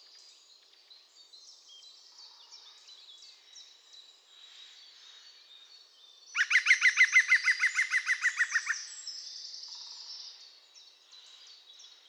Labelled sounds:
European Green Woodpecker (Picus viridis)